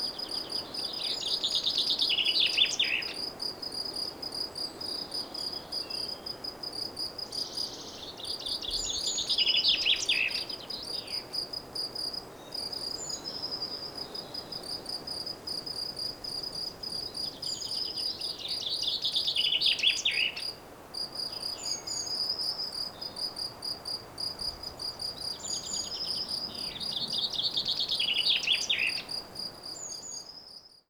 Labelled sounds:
Common Chaffinch (Fringilla coelebs)
- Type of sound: song